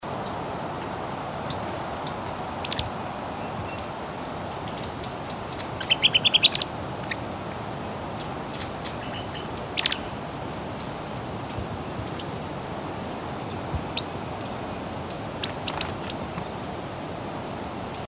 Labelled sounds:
White-throated Tyrannulet (Mecocerculus leucophrys)
- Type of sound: call
- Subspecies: montensis
- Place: Magdalena: San Lorenzo ridge, Sierra Nevada de Santa Marta, Colombia
- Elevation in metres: 2550
- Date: 2007-02-03 07:10
- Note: Humid forest. Krabbe (2008) cut 3. Tape reference: A 77-79